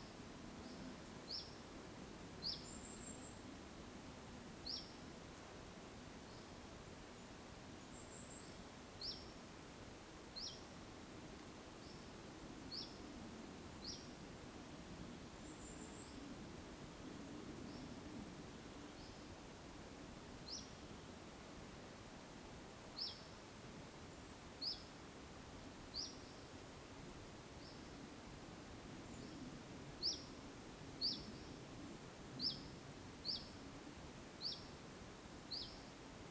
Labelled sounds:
Common Chiffchaff (Phylloscopus collybita)